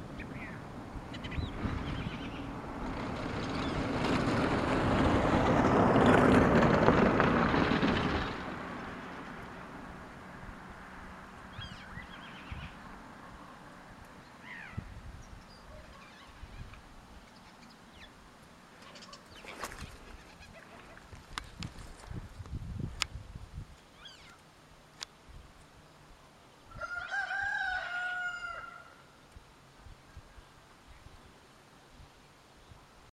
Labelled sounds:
Eurasian Jay (Garrulus glandarius)
- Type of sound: song